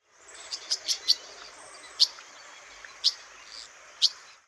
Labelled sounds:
Tawny Grassbird (Cincloramphus timoriensis)
- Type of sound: call
- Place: McPherson Road Swamp, Tuggerah, New South Wales, Australia
- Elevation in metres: 0
- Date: 2015-10-01 17:00